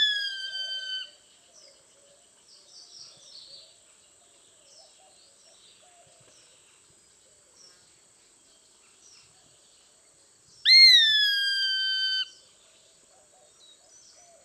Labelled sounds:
Grey Hawk (Buteo plagiatus)
- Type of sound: call